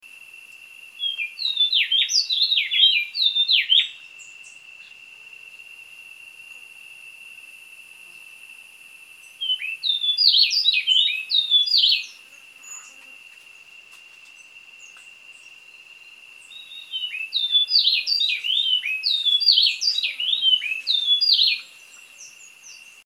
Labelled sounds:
Rufous-breasted Wren (Pheugopedius rutilus)
- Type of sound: song
- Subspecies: hyperythrus
- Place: Carara NP (River trail), Puntarenas, Costa Rica
- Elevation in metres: 20
- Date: 2019-02-10